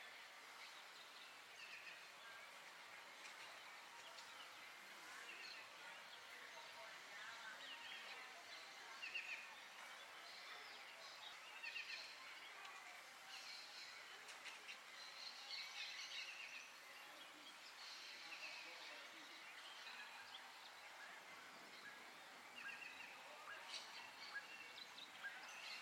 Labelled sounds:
Black-chested Jay (Cyanocorax affinis)
- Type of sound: call
- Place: Cereté, Córdoba, Colombia
- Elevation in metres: 10
- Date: 2016-05-08 13:45
- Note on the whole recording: Low-density residential neighborhood adjacent to cattle pasture. Vegetation includes hedge, garden and a variety of trees. Recording edited for clarity. Thanks to Diego Calderon for assistance with identifying this vocalization